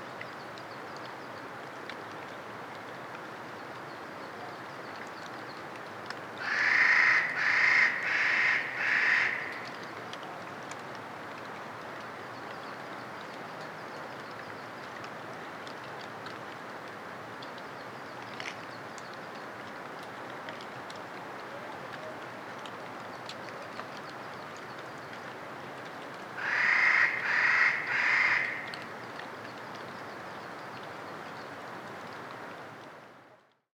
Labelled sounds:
Spotted Nutcracker (Nucifraga caryocatactes)
- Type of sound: call